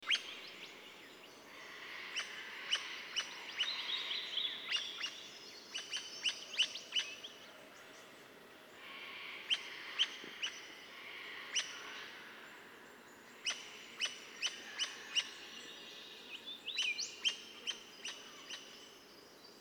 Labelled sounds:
Crimson Rosella (Platycercus elegans)
- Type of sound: call
- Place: Sherbrooke Forest, Belgrave, Victoria, Australia
- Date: 2012-01-01 10:45